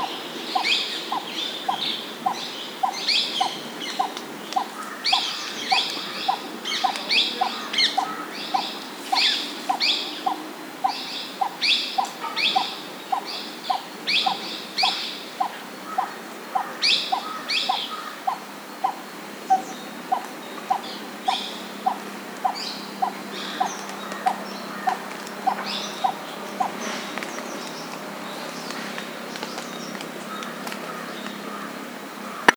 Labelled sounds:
Coppersmith Barbet (Psilopogon haemacephalus)
- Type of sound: song